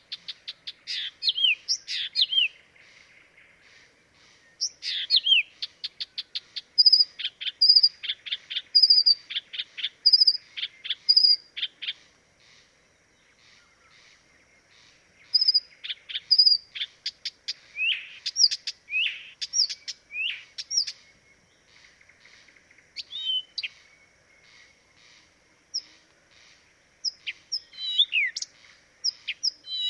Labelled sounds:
Blyth's Reed Warbler (Acrocephalus dumetorum)
- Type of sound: song